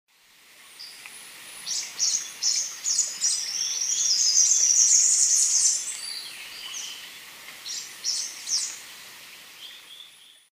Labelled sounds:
Three-striped Warbler (Basileuterus tristriatus)
- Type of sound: call, song
- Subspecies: daedalus
- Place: Pichincha: 1-4 km SSW of Tandayapa, Ecuador
- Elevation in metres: 1900